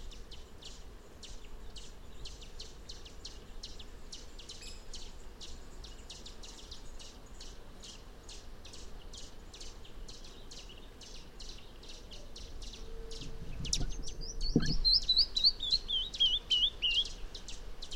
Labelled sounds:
Canyon Wren (Catherpes mexicanus)
- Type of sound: song